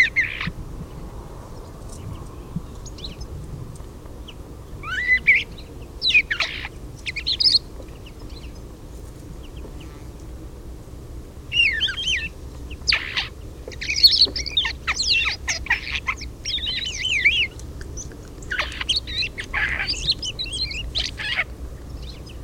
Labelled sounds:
Common Starling (Sturnus vulgaris)
- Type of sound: song